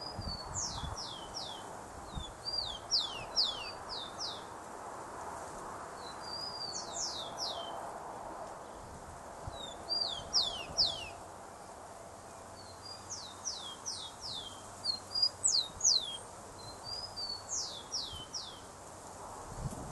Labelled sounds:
Rufous-collared Sparrow (Zonotrichia capensis)
- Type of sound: song